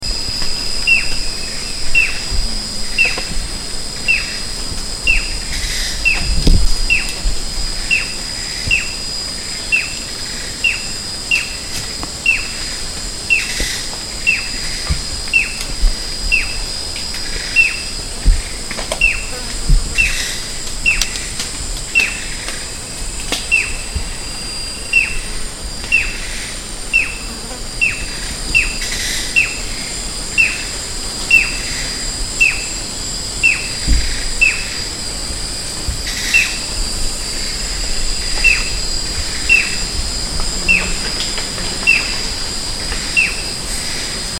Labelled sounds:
Yellow-billed Jacamar (Galbula albirostris)
- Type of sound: call
- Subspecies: chalcocephala
- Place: Gareno Lodge, 80km east of Tena, Napo, Ecuador
- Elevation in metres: 400
- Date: 2008-08-17 12:15
- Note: Went on like this for about 5 minutes